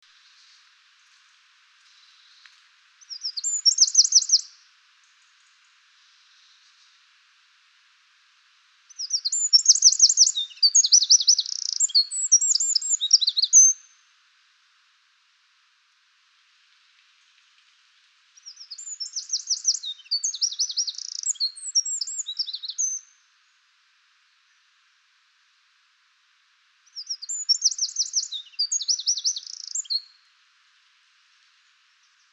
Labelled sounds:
Eurasian Wren (Troglodytes troglodytes)
- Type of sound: song
- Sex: male, uncertain
- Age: adult
- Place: Bois de Vincennes, Paris, Île-de-France, France
- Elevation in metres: 60
- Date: 2019-11-30 08:00